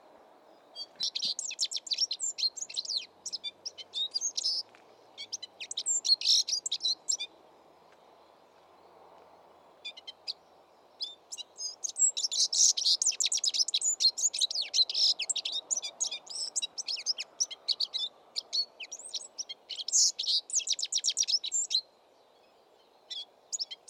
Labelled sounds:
Citril Finch (Carduelis citrinella)
- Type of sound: song
- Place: Cuenca del Medio Jarama (near Guadarrama), Madrid, Comunidad de Madrid, Spain
- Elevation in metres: 950
- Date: 2015-01-13 12:30